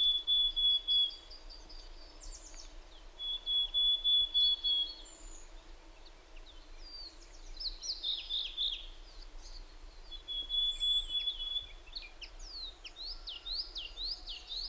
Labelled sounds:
Willow Tit (Poecile montanus)
- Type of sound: song